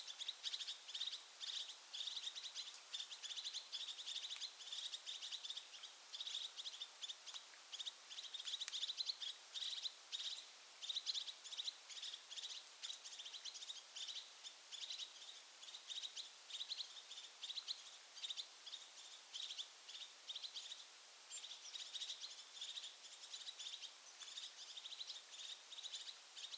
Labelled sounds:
European Crested Tit (Lophophanes cristatus)
- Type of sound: call